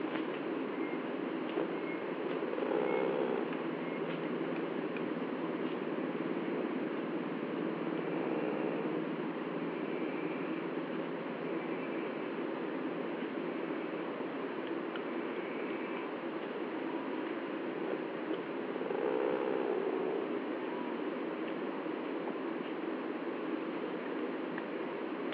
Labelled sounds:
Carunculated Fruit Dove (Ptilinopus granulifrons)
- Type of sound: call
- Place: Obi, South Halmahera Regency, North Maluku, Indonesia
- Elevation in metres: 90
- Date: 2017-07-18 10:00
- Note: Recordings presumably given by male (all birds seemed to be males). Up to 5 doves were in a fruiting tree together, chasing each other around periodically. The low call given was barely audible and only detected because we were watching from less than 10 meters away. Calls were given frequently over 45 minutes of observation. Recording time was limited though due to chainsaw background noise